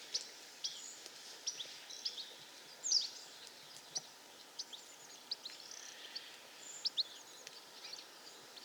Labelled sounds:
European Goldfinch (Carduelis carduelis)
- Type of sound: flight call
- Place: Arbonne-la-Forêt, Seine-et-Marne, Île-de-France, France
- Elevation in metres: 80
- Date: 2021-01-31 08:00